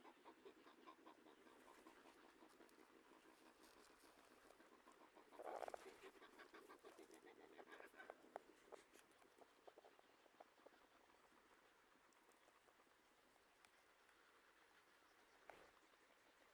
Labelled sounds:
Antarctic Petrel (Thalassoica antarctica)